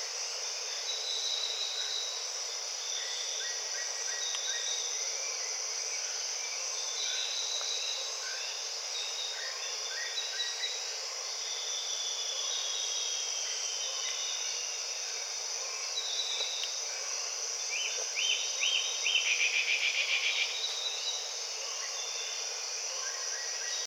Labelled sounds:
Pearly Antshrike (Megastictus margaritatus)
- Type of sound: song